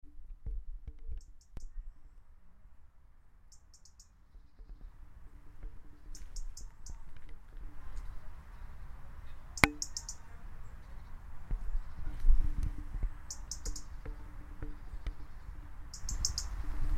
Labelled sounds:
European Robin (Erithacus rubecula)
- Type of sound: alarm call
- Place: Groningen, Groningen, Groningen, Netherlands
- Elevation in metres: 0
- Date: 2015-11-01 16:30